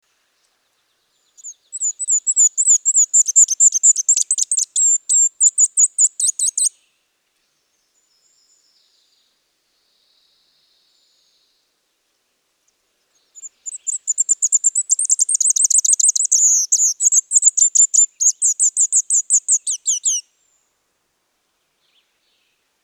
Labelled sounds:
Western Spindalis (Spindalis zena)
- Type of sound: call, song
- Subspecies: townsendi
- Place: Lucayan Estates, West Grand Bahama, Bahamas
- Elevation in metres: 10
- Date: 2016-05-16 19:30
- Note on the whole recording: songs and calls from the same bird as in XC331624